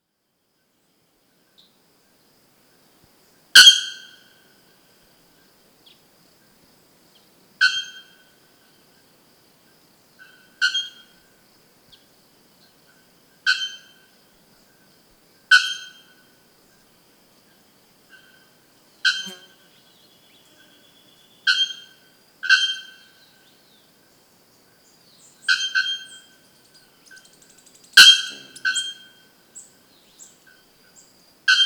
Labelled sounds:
Bare-throated Bellbird (Procnias nudicollis)
- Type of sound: duet, song, subsong
- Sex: male
- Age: adult, juvenile
- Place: Ubatuba, SP. Sertão das Cotias, Brazil
- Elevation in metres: 20
- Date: 2021-08-21 09:40